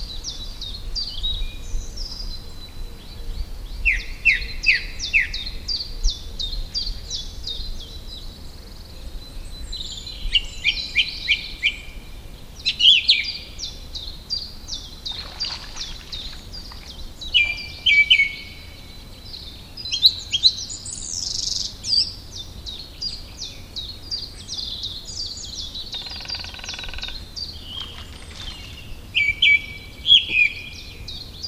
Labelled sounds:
Song Thrush (Turdus philomelos)
- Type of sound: song